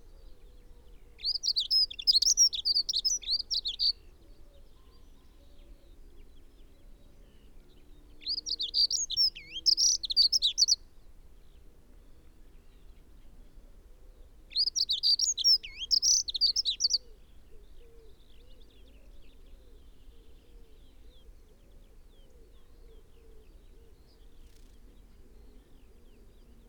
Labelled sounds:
Dunnock (Prunella modularis)
- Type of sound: song